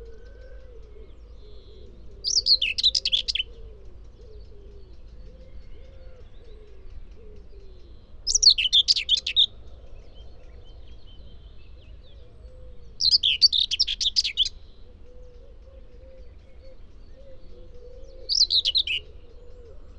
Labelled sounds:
Common Whitethroat (Curruca communis)
- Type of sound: song